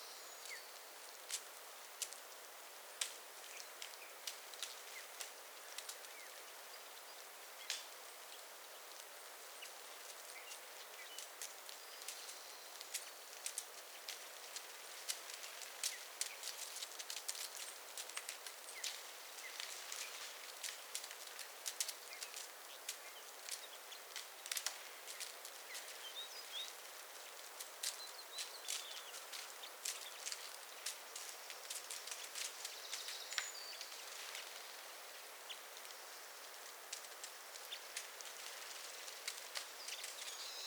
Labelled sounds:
Red Crossbill (Loxia curvirostra)